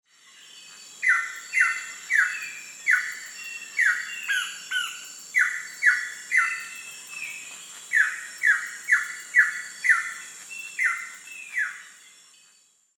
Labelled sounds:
Scarlet-rumped Cacique (Cacicus microrhynchus)
- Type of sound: call
- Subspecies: pacificus
- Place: Esmeraldas: Playa de Oro, village and vicinity, Río Santiago, Ecuador
- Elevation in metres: 80
- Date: 1997-06-06